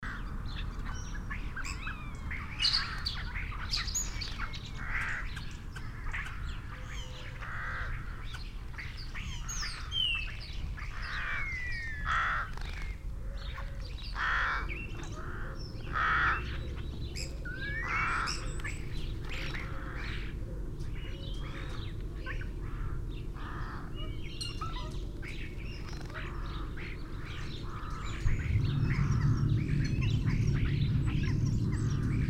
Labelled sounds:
Common Starling (Sturnus vulgaris)
- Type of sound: call, flight call
- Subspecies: vulgaris
- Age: adult
- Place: Ryedale District (near Helperthorpe), North Yorkshire, England, United Kingdom
- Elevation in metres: 80
- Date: 2021-01-03 08:27
- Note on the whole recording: Starling calls ... SASS pointing skywards to Zoom H5 ... taken from extended recording ... background noise ... central heating ... something disturbs the small flock at the end